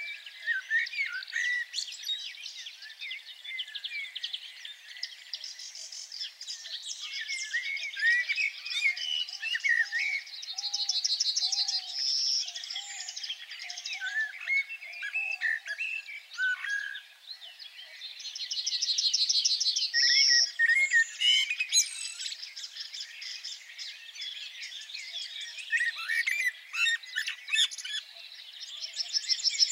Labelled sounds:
Yellowhammer (Emberiza citrinella)
- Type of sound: song